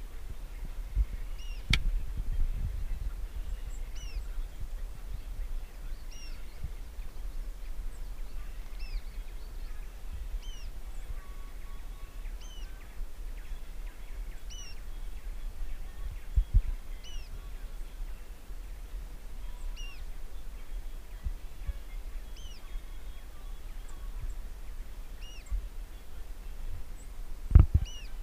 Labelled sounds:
White-chinned Thistletail (Asthenes fuliginosa)
- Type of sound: call